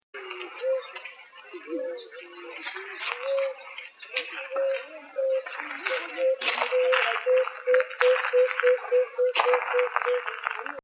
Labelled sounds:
Blue-spotted Wood Dove (Turtur afer)
- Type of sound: call
- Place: Gashora, Bugesera, Rwanda
- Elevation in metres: 1340
- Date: 2010-04-22 10:26